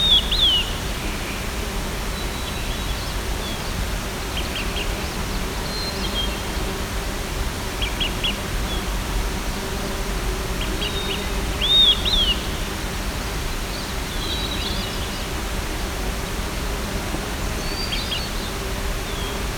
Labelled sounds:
Olive-sided Flycatcher (Contopus cooperi)